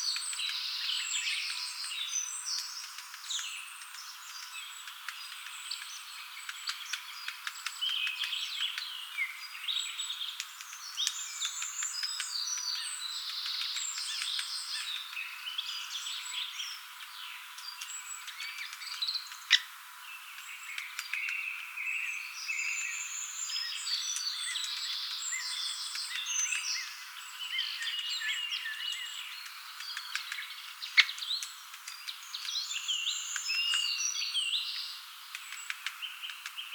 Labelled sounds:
Great Spotted Woodpecker (Dendrocopos major)